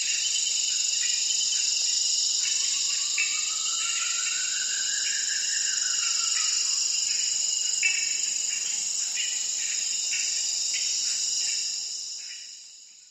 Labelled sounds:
Black Cuckoo (Cuculus clamosus)
- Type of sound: song
- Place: Parc National de la Forêt de Taï, Ivory Coast
- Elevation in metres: 130
- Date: 2018-04-15 19:00
- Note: Single song at dusk in primary forest. ID by Jacques Girard